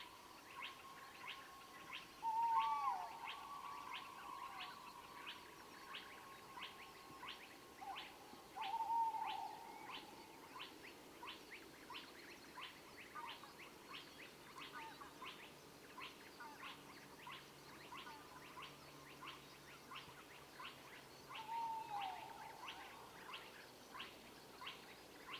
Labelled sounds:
Tawny Owl (Strix aluco)